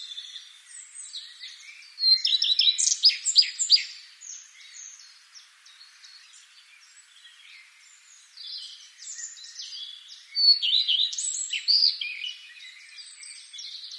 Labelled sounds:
Common Redstart (Phoenicurus phoenicurus)